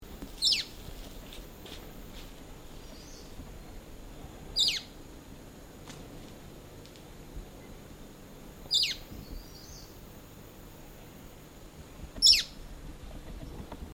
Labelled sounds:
Social Flycatcher (Myiozetetes similis)
- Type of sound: call
- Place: Old Gamboa Road, Panama Province, Panama
- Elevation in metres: 100
- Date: 2007-01-01 11:00